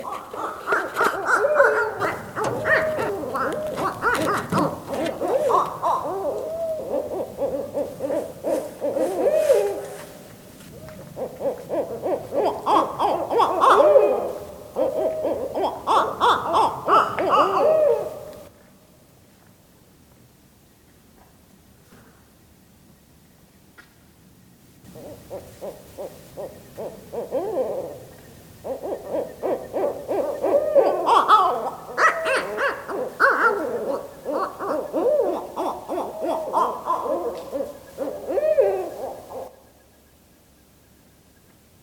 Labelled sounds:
Barred Owl (Strix varia)
- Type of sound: call, duet
- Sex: female, male
- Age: adult
- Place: Wyalusing boat ramp (near Prairie du Chien), Crawford County, Wisconsin, United States
- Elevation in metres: 190
- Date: 2018-03-03 20:40
- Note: Lowland riverside deciduous forest. Male and female duet. Birds monkey caterwauling at height of 7 meters above grade. Recordist trimmed and shortened recording. Sony ICD-AX412